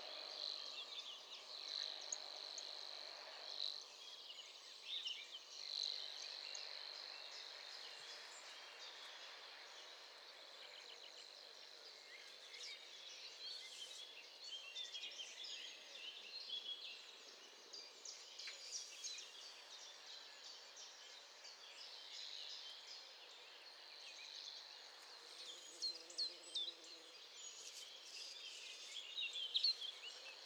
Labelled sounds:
Common Grasshopper Warbler (Locustella naevia)